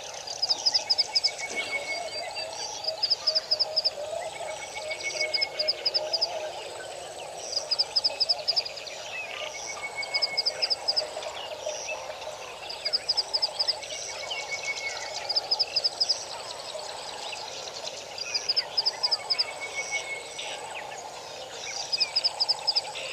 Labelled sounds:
Orange-breasted Bushshrike (Chlorophoneus sulfureopectus)
- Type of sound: call